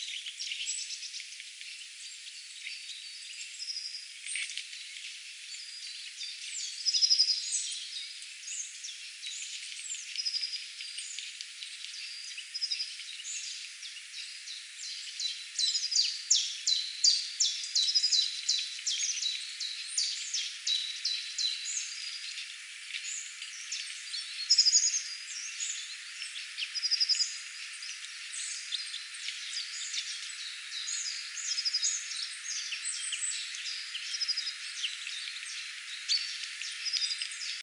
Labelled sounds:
Dunnock (Prunella modularis)
- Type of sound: flight call